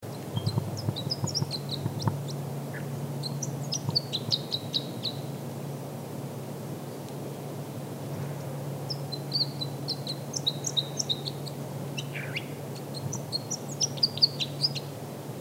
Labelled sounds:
Red Crossbill (Loxia curvirostra)
- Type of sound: song
- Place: Baby Doe CG, Turquoise Lake SP, Lake County, Colorado, United States
- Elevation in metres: 3000
- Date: 2018-06-12 06:11